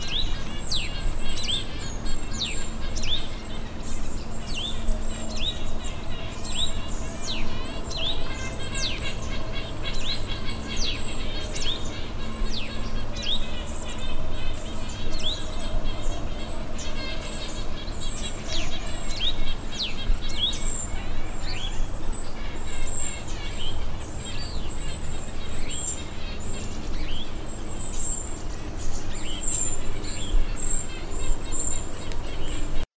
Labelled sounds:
Hutton's Vireo (Vireo huttoni)
- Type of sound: song